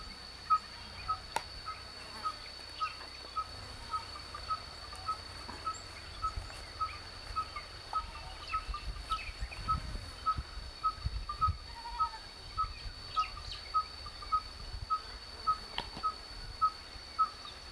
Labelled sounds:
Red-fronted Tinkerbird (Pogoniulus pusillus)
- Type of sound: song
- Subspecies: affinis
- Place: kong, Kenya
- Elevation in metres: 1900
- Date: 2023-04-11 09:00